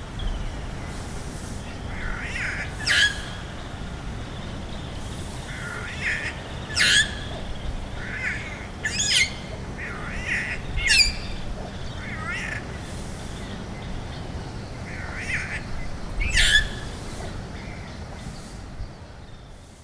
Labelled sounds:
Splendid Starling (Lamprotornis splendidus)
- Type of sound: call